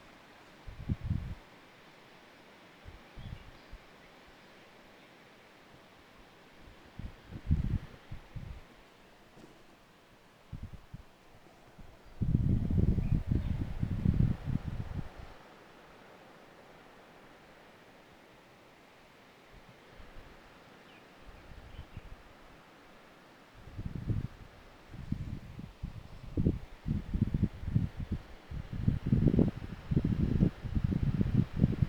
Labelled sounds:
Azores Bullfinch (Pyrrhula murina)
- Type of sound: call